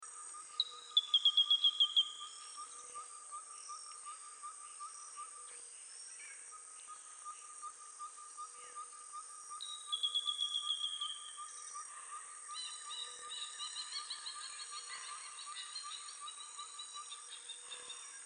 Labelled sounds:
Grey-breasted Crake (Laterallus exilis)
- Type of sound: call
- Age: adult
- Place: RN Chuchini, Beni Department, Bolivia
- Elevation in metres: 150
- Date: 2021-11-10 07:41
- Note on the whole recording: different from the one(s) recorded earlier; interval shortened at 1:10, one more song, but it then went quiet